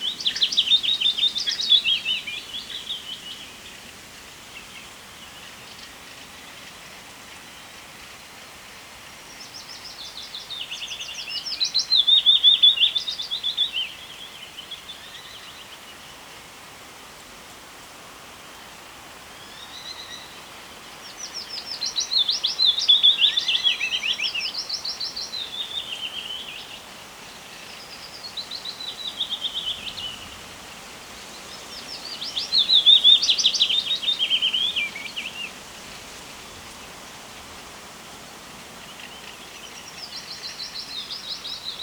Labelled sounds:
Merlin (Falco columbarius)
- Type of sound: alarm call